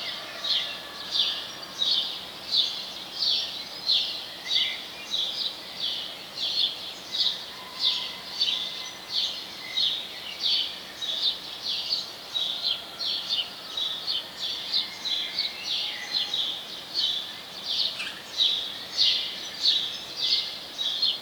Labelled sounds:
House Sparrow (Passer domesticus)
- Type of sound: call